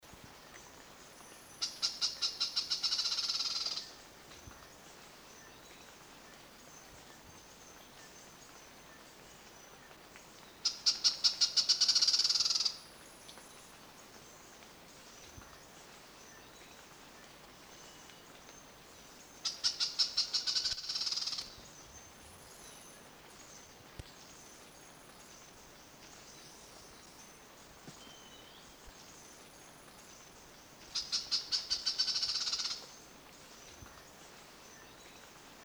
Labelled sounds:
Rufous-necked Foliage-gleaner (Syndactyla ruficollis)
- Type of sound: call
- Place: Reserva Tundo, Sozoranga, Loja, Ecuador
- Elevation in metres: 1700
- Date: 1998-04-25